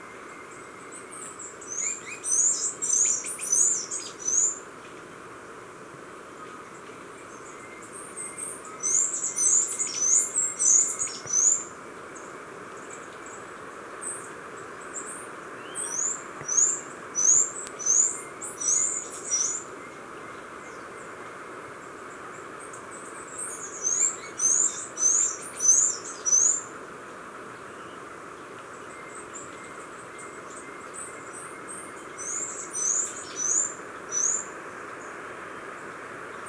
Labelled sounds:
Black-capped Hemispingus (Kleinothraupis atropileus)
- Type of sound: dawn song